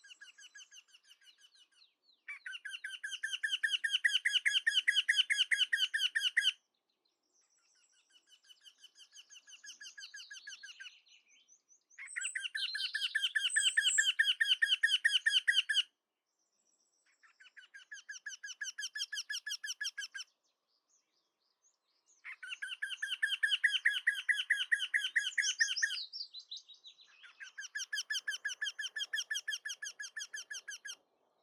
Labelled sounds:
Eurasian Wryneck (Jynx torquilla)